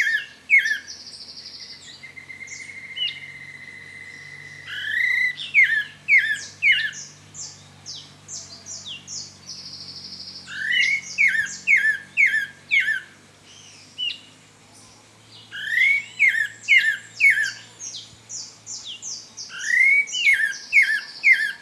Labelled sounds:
Pale-breasted Thrush (Turdus leucomelas)
- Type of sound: song